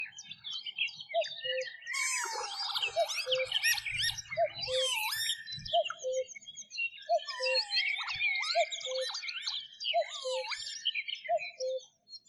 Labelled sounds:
Northern Lapwing (Vanellus vanellus)
- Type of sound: song
- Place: Dahme-Spreewald (near Heidesee), Brandenburg, Germany
- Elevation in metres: 40
- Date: 2021-05-11 06:30